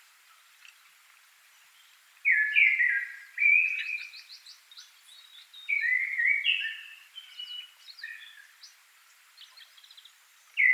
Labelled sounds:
Chinese Thrush (Turdus mupinensis)
- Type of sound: song